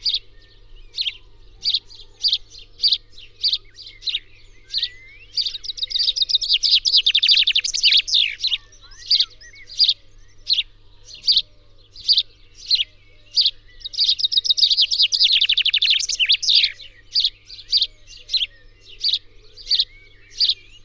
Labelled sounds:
Common Chaffinch (Fringilla coelebs)
- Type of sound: song